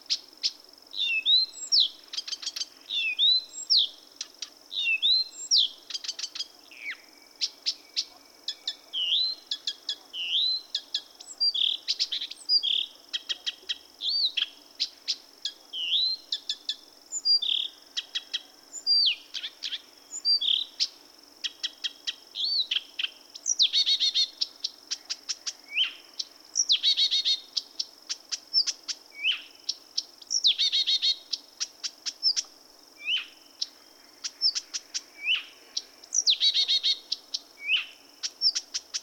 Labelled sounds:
Blyth's Reed Warbler (Acrocephalus dumetorum)